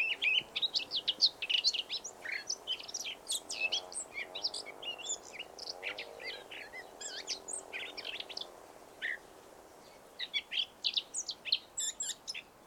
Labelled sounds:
Eurasian Blackcap (Sylvia atricapilla)
- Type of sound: song